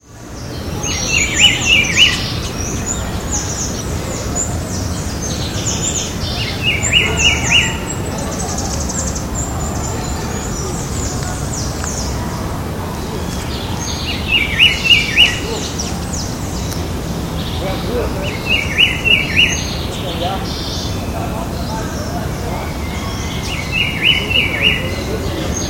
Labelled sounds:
Rufous-browed Peppershrike (Cyclarhis gujanensis)
- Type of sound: song
- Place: Instituto Butantan, São Paulo city, São Paulo State, Brazil
- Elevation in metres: 750
- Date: 2013-09-28 11:00